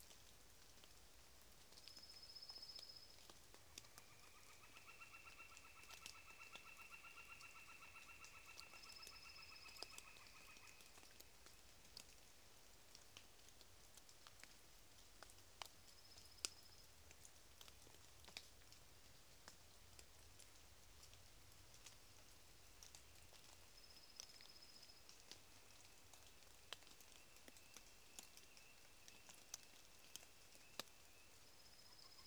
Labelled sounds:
Northern Goshawk (Accipiter gentilis)
- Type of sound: call